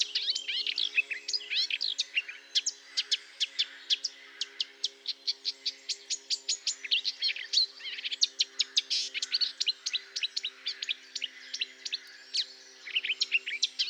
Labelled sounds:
Marsh Warbler (Acrocephalus palustris)